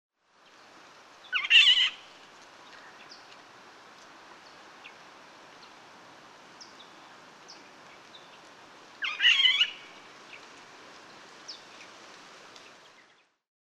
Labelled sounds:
African Golden Oriole (Oriolus auratus)
- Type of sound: call
- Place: Kasanka National Park, Northern Province, Zambia
- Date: 2016-09-23 08:00
- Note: Female bird flew off seconds later. Not seen vocalizing